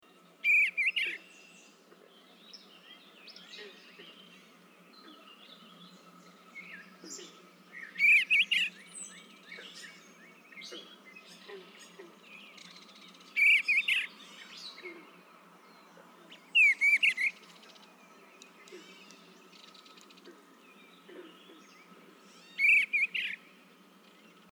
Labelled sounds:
Eastern Bluebird (Sialia sialis)
- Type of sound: call
- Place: HBHS Hollis, Hillsborough County, New Hampshire, United States
- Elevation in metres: 130
- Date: 2019-07-14 10:30